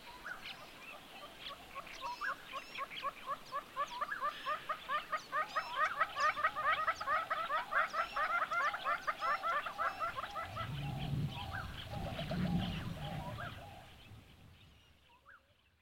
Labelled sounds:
Northern Red-billed Hornbill (Tockus erythrorhynchus)
- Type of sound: call
- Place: Parc du W, Tillabéri Region, Niger
- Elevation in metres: 200
- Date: 2018-12-11 10:30
- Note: A pair duetting